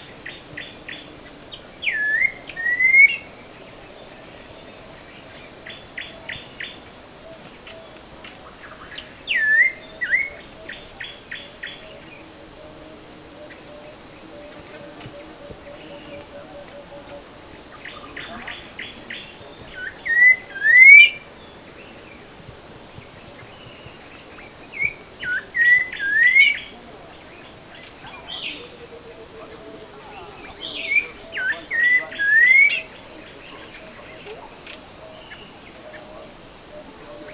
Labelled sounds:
Tanzanian Illadopsis (Illadopsis distans)
- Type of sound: song